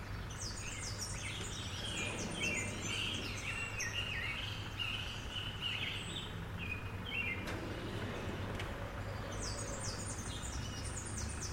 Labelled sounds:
Black-billed Thrush (Turdus ignobilis)
- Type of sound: dawn song